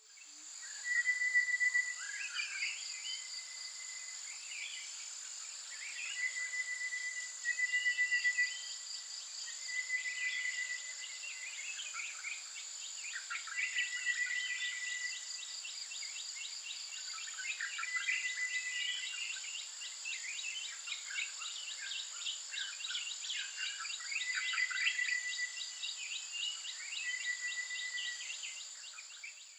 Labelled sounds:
Buff-chested Babbler (Cyanoderma ambiguum)
- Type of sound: song
- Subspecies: adjunctum
- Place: Pha Ngern valley and viewpoint, Vang Vieng, Vientiane Province, Laos
- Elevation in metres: 500
- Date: 2020-05-25 06:30
- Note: Assumed to be this species rather than Rufous-capped Babbler, based on range/altitude